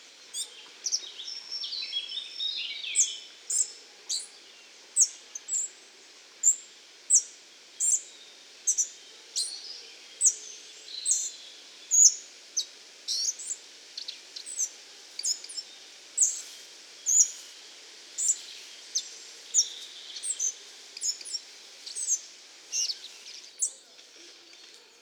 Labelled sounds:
Spotted Flycatcher (Muscicapa striata)
- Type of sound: song